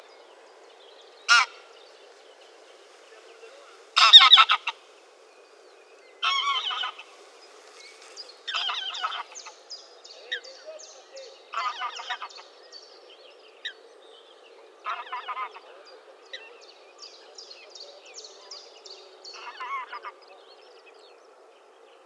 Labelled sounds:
Greylag Goose (Anser anser)
- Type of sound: flight call
- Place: la Petite Dune - National Nature Reserve Beauguillot (near Sainte-Marie-du-Mont), Manche, Normandy, France
- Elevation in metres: 0
- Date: 2024-03-06 08:48